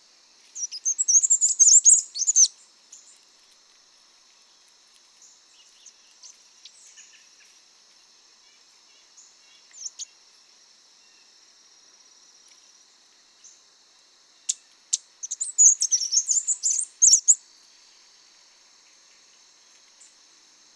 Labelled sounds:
Black-and-white Warbler (Mniotilta varia)